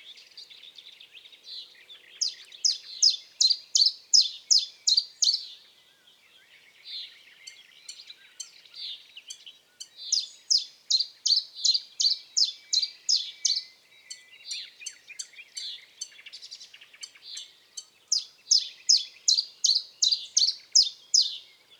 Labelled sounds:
Common Chiffchaff (Phylloscopus collybita)
- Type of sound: song